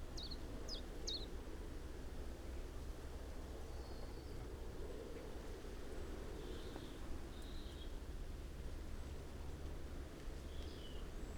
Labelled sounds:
Common Chiffchaff (Phylloscopus collybita)